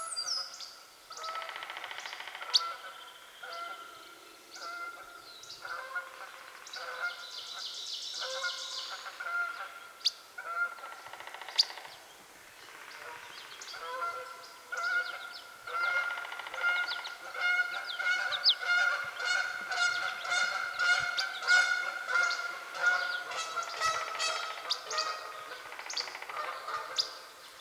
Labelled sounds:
Least Flycatcher (Empidonax minimus)